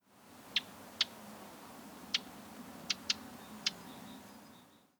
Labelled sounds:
Eastern Subalpine Warbler (Curruca cantillans)
- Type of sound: call
- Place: Bournazel, Tarn, Occitanie, France
- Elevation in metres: 320
- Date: 2017-04-09 17:45
- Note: Same bird as XC385178 and XC385179. High-pass filter (500Hz, 6dB)